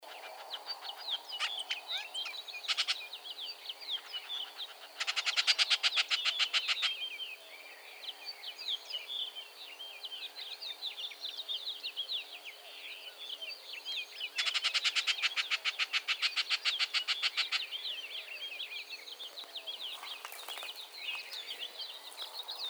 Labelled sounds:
Bullock's Oriole (Icterus bullockii)
- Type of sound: call, dawn song
- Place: Portal, Arizona, United States
- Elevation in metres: 1400
- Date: 2013-06-20 04:41
- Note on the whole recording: song from low inside mesquite, two birds seen, but plumage/age/sex/species not determined except by voice; after 3 minutes, one moved to another mesquite, and the bird on mic (Hooded) gave soft chatter song while the stronger song came from the bird that had moved, at this point involving Hooded after about 3 minutes plus continuing Bullock's; involves individuals often taped before